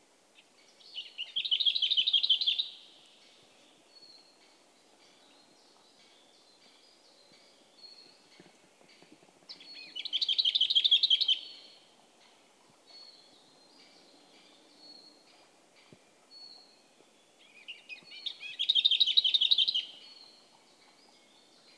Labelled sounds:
Lesser Whitethroat (Curruca curruca)
- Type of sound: song
- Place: Mirnoye, Turukhansky District, Krasnoyarsk Krai, Russian Federation
- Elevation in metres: 20
- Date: 2017-06-01 07:00